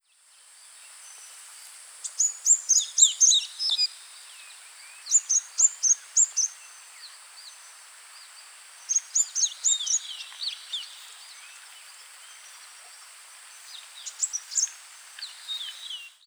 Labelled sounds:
Crimson Sunbird (Aethopyga siparaja)
- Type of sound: subsong
- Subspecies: siparaja
- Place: Teupah Barat, Kabupaten Simeulue, Aceh, Indonesia
- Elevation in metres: 10
- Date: 2017-03-20 07:30